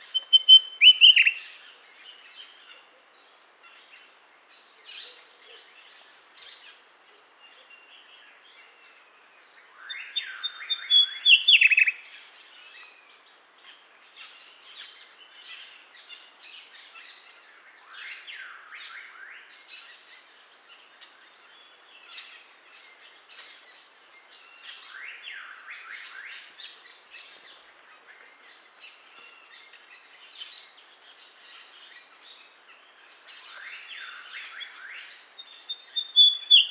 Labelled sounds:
Grey-bellied Tesia (Tesia cyaniventer)
- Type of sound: song